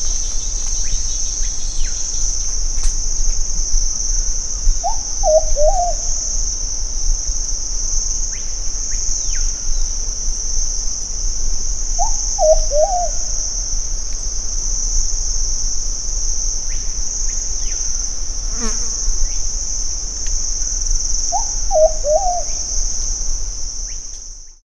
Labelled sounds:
Plumbeous Pigeon (Patagioenas plumbea)
- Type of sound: song